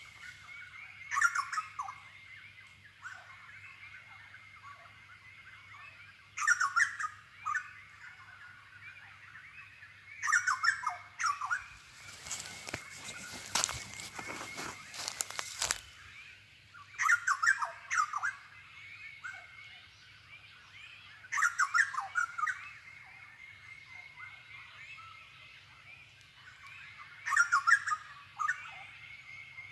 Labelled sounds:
Silver-backed Butcherbird (Cracticus argenteus)
- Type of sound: dawn song
- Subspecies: colletti
- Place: Batchelor, Coomalie Shire, Northern Territory, Australia
- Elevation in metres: 110
- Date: 2021-08-22 06:32